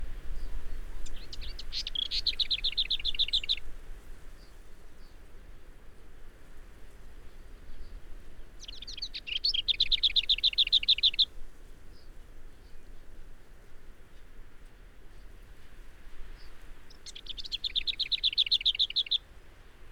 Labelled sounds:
Lesser Whitethroat (Curruca curruca)
- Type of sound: song
- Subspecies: curruca
- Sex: male
- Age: adult
- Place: Ryedale District, (near West Lutton), North Yorkshire, England, United Kingdom
- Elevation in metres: 90
- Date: 2020-05-24 08:07